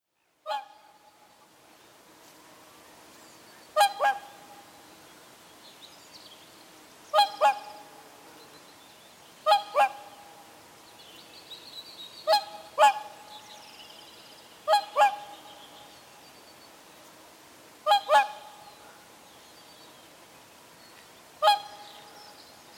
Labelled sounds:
Whooper Swan (Cygnus cygnus)
- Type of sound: call
- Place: Jylhänniemi, Jaalanka, Vaala, Kainuu, Finland
- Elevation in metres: 120
- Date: 2012-05-22 07:30